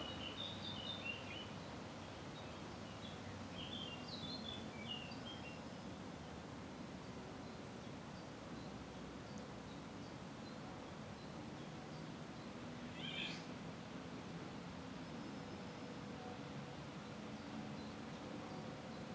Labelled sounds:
Eurasian Golden Oriole (Oriolus oriolus)
- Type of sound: call